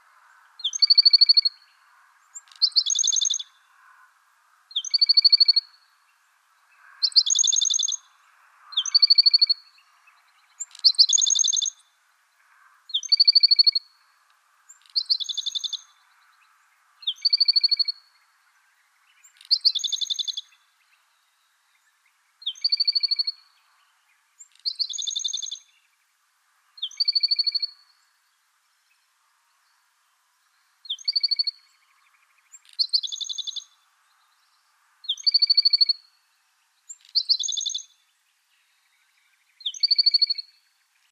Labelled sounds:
Black-throated Sparrow (Amphispiza bilineata)
- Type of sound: dawn song